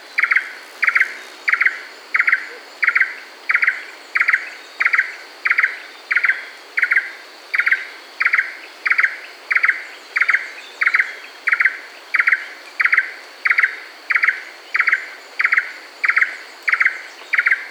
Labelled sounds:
Blue-eared Barbet (Psilopogon duvaucelii)
- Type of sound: song